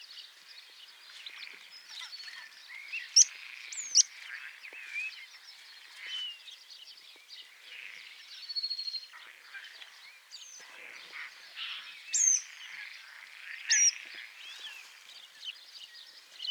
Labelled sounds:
Red-throated Pipit (Anthus cervinus)
- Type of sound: flight call
- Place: Ersa, Haute-Corse, Corsica, France
- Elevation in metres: 0
- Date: 2019-04-15 07:00